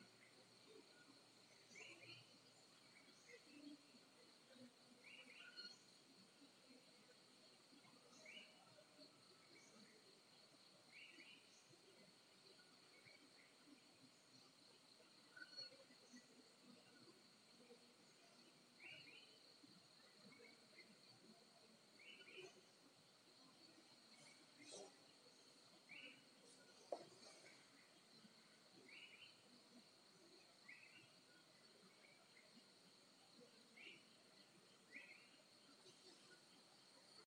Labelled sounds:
Rufous Treepie (Dendrocitta vagabunda)
- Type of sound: song